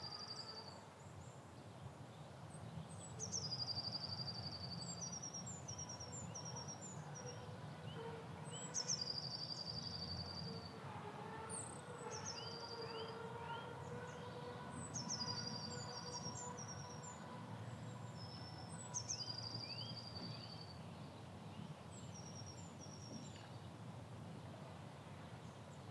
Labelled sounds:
Eurasian Blue Tit (Cyanistes caeruleus)
- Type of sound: song